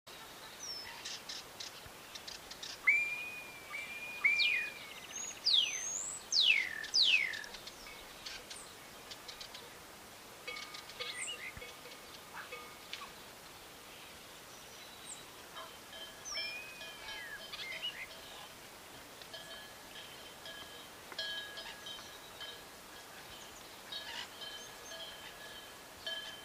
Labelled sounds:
Spotless Starling (Sturnus unicolor)
- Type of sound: call
- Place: cerca del pantano de la minilla, sevilla, andalucía, Spain
- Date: 2015-05-27